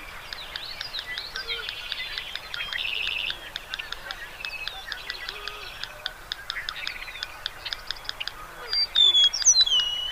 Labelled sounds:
Yellow Rail (Coturnicops noveboracensis)
- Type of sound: song